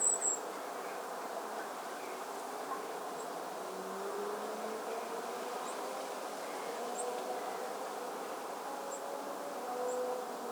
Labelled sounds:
Goldcrest (Regulus regulus)
- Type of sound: call